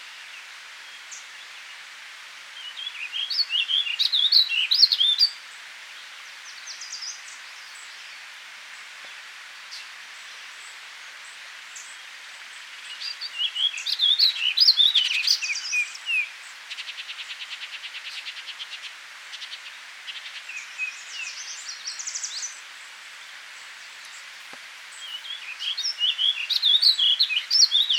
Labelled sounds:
Warbling Vireo (Vireo gilvus)
- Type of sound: song